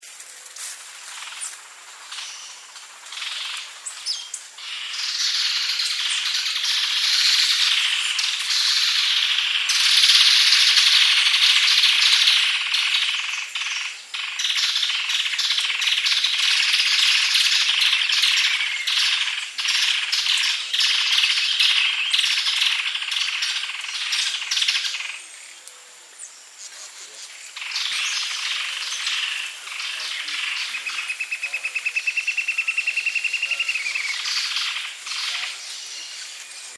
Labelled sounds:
Plain Softtail (Thripophaga fusciceps)
- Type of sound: call, song
- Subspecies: obidensis
- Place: Itacoatiara, State of Amazonas, Brazil
- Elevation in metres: 10
- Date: 2015-09-17 13:00
- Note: Natural song chorus from several individuals (probably including the bird in XC293834) from Cecropia-dominated second growth edge by field